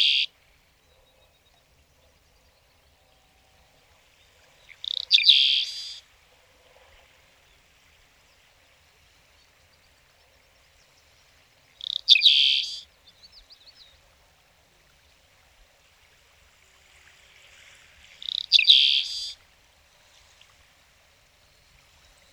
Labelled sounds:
Seaside Sparrow (Ammospiza maritima)
- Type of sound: song